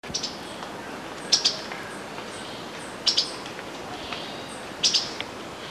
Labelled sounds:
Russet-crowned Warbler (Myiothlypis coronata)
- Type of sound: call
- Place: Huiquilla (ACP) - Amazonas, Peru
- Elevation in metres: 2500